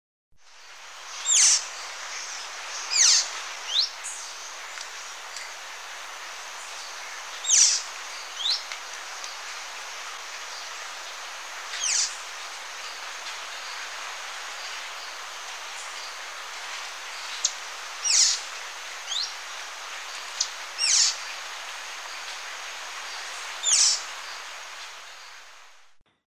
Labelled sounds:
Slaty Antwren (Myrmotherula schisticolor)
- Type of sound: call, song
- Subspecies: schisticolor
- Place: Santo Domingo: 'Tinalandia', Ecuador
- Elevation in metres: 800